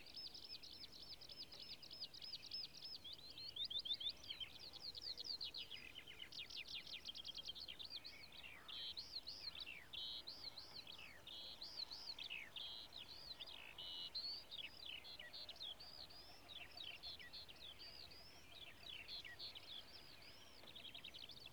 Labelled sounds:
Corn Bunting (Emberiza calandra)
- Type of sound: song